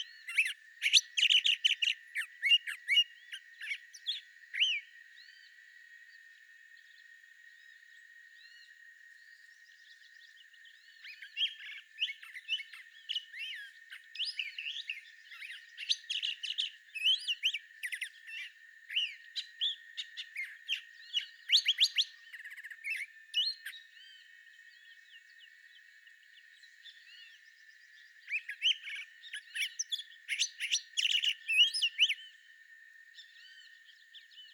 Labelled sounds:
Curve-billed Thrasher (Toxostoma curvirostre)
- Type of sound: song